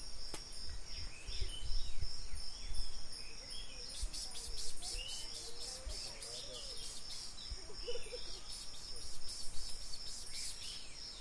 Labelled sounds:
Purple Honeycreeper (Cyanerpes caeruleus)
- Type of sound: call